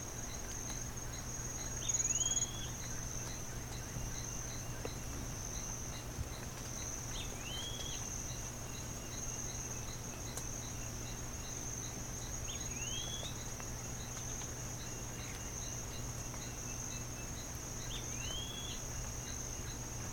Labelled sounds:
Fuscous Flycatcher (Cnemotriccus fuscatus)
- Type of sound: call
- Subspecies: duidae
- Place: Saracá-Taquera National Forest, Porto Trombetas, PA, Brazil
- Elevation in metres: 50
- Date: 2014-05-12 07:00
- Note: in a campina patch. Intervals between calls reduced